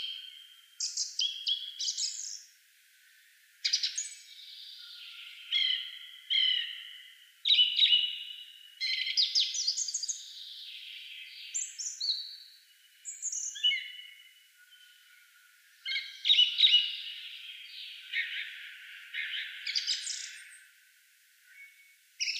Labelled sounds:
Song Thrush (Turdus philomelos)
- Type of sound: song